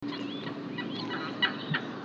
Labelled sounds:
Malabar Pied Hornbill (Anthracoceros coronatus)
- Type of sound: call, song
- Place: Aldona, North Goa, Goa, India
- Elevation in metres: 4
- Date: 2014-01-23 10:38